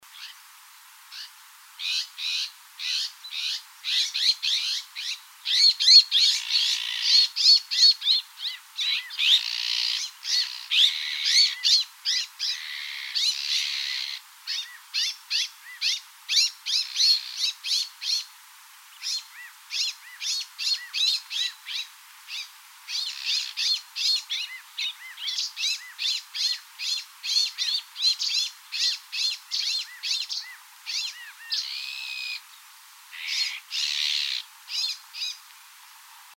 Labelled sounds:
Iberian Magpie (Cyanopica cooki)
- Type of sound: begging call, call
- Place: Barragem do Roxo, Beja, Portugal
- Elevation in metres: 150
- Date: 2018-07-23 07:30